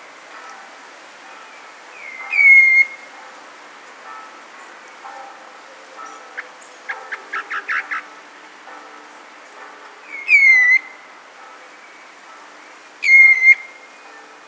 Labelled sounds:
Rufous-backed Thrush (Turdus rufopalliatus)
- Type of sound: call